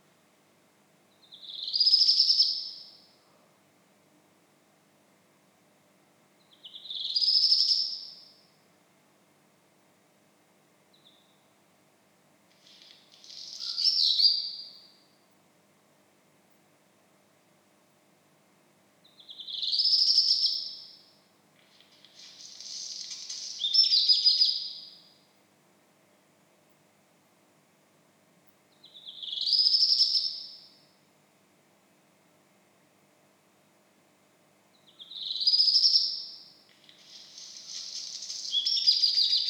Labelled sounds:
Black Redstart (Phoenicurus ochruros)
- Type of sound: song